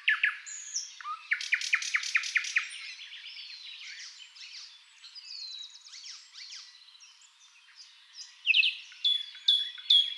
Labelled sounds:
Thrush Nightingale (Luscinia luscinia)
- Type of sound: song